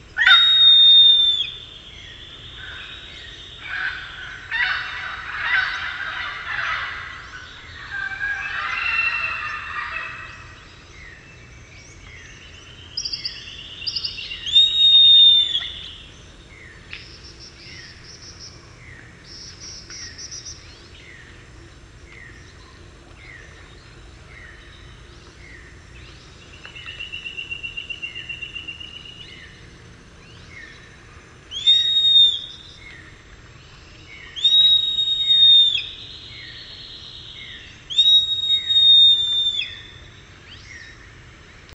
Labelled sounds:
Short-tailed Hawk (Buteo brachyurus)
- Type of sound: song